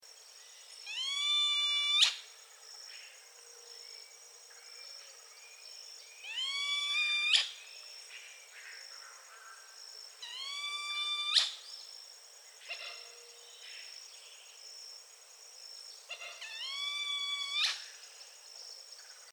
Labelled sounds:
White-throated Woodcreeper (Xiphocolaptes albicollis)
- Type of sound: call
- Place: Reserva Ecológica dos Petroleiros, Tinguá, Nova Iguaçu, RJ, Brazil
- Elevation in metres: 110
- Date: 2016-09-03 10:00
- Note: There were two individuals fighting for a tree. Reserva Ecologica dos Petroleiros, Tingua